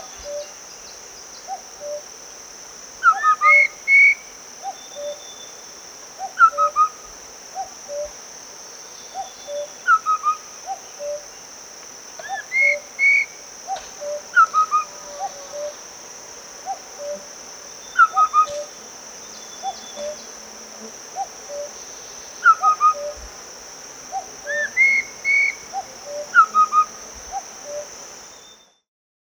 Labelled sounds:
Streak-breasted Scimitar Babbler (Pomatorhinus ruficollis)